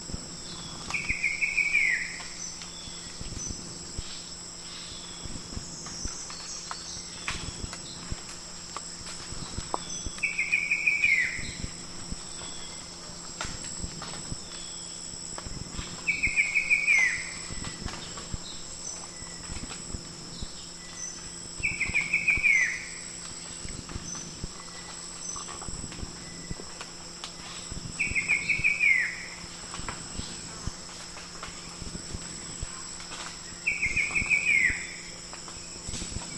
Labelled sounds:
Streak-headed Honeyeater (Pycnopygius stictocephalus)
- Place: Dabra, Southern Mamberamo basin, Papua, Indonesia
- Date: 2000-09-07 08:30